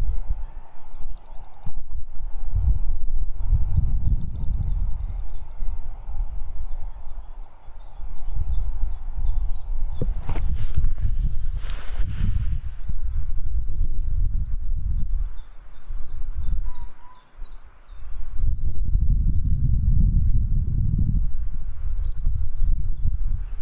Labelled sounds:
Eurasian Blue Tit (Cyanistes caeruleus)
- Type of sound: song